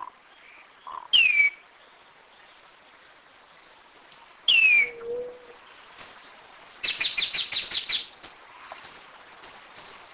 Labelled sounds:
Carib Grackle (Quiscalus lugubris)
- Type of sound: call
- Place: Los Llanos, Apure, Venezuela
- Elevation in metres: 90
- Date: 2003-03-16 00:00